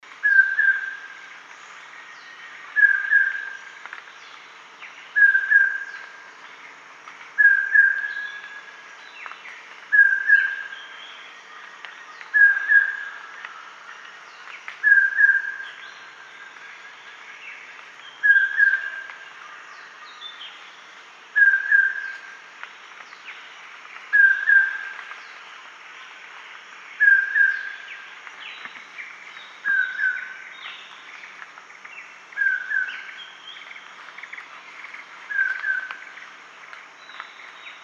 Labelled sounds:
Moustached Hawk-Cuckoo (Hierococcyx vagans)
- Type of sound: song
- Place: Danum Valley Field Centre, Danum Valley, Sabah, Borneo, Malaysia
- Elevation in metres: 160
- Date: 2019-03-20 07:59